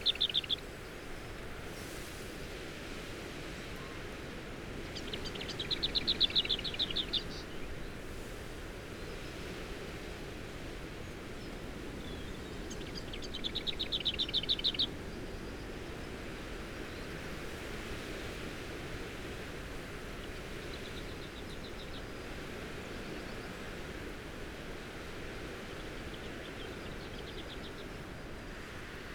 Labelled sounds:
Lesser Whitethroat (Curruca curruca)
- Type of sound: song